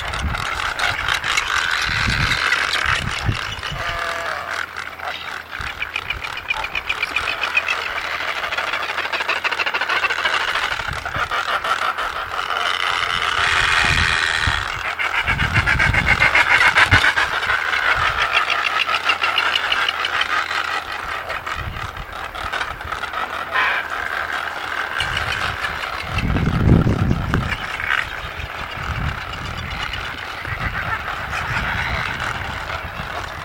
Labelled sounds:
Red-footed Booby (Sula sula)
- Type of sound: call